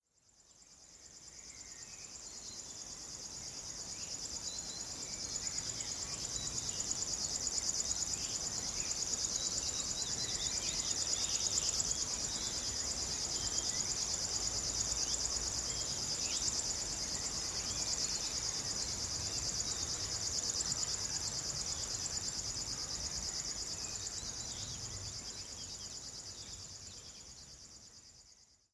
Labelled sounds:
River Warbler (Locustella fluviatilis)
- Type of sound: song
- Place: Amsterdam, Amsterdam, Noord-Holland, Netherlands
- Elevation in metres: 0
- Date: 2012-06-05 12:40